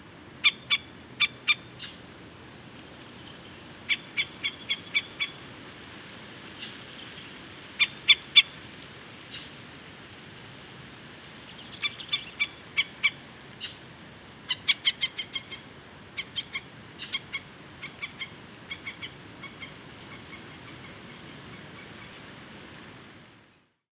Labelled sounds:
Golden-fronted Woodpecker (Melanerpes aurifrons)
- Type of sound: call